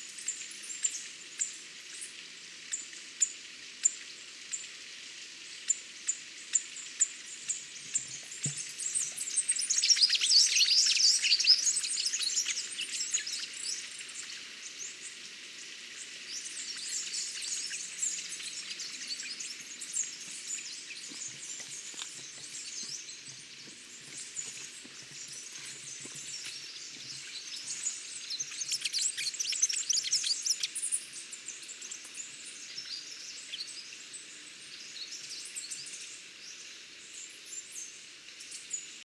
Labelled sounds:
Yellow-thighed Finch (Pselliophorus tibialis)
- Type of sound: interaction call